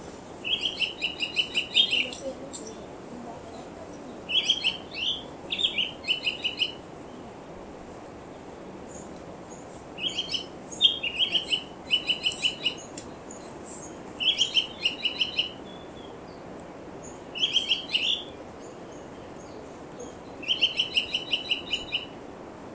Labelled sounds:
Striated Bulbul (Alcurus striatus)
- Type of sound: song
- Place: Baoshan Shi, Yunnan Sheng, China
- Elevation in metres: 1800
- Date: 2020-01-14 17:30